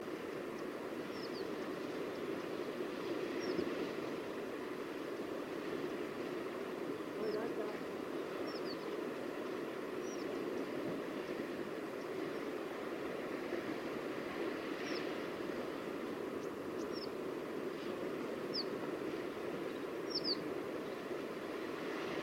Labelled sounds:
Horned Lark (Eremophila alpestris)
- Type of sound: call
- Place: Landsort, Sweden
- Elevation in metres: 50
- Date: 2012-10-22
- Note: Calls from migrating bird high overhead